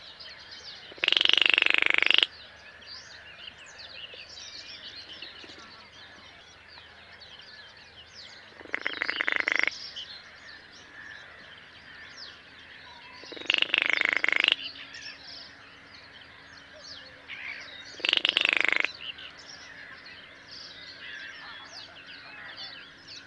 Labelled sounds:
Baillon's Crake (Zapornia pusilla)
- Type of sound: song